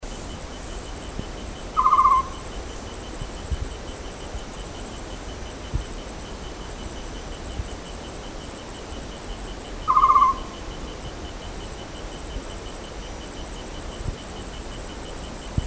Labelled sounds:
African Scops Owl (Otus senegalensis)
- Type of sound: song
- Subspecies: senegalensis
- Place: Mole National Park, Ghana
- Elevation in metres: 100
- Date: 2010-03-05
- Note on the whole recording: One of several birds singing around the airfield at Mole N.P